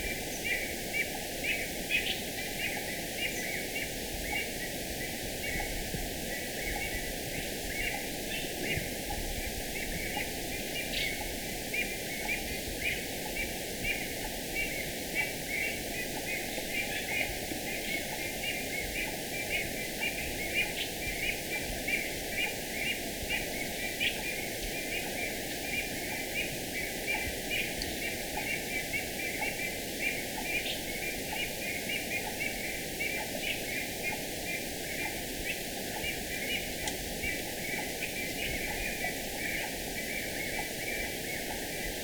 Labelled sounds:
Tanzanian Illadopsis (Illadopsis distans)
- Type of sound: call